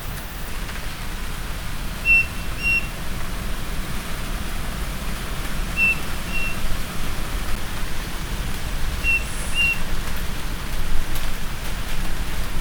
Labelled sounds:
Striped Cuckoo (Tapera naevia)
- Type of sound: song